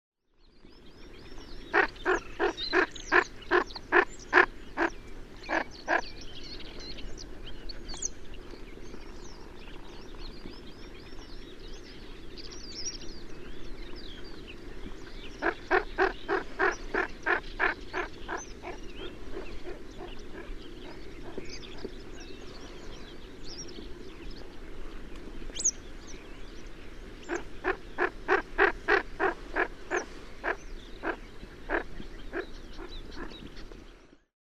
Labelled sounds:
Red-crested Pochard (Netta rufina)
- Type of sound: call
- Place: Maishukur, Kazakhstan
- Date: 2023-05-28 09:00
- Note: Call in flight of a female bird